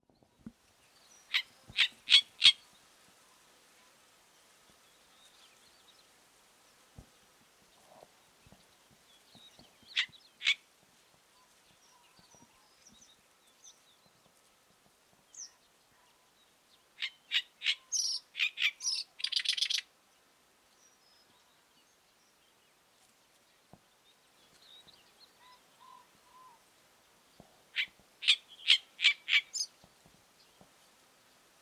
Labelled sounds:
Oriental Reed Warbler (Acrocephalus orientalis)
- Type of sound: song
- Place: Muraviovka Park, Russian Federation
- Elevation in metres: 120
- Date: 2016-05-19 10:00